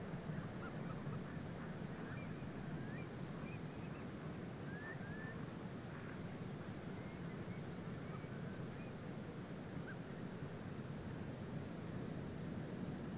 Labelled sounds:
Redwing (Turdus iliacus)
- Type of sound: nocturnal flight call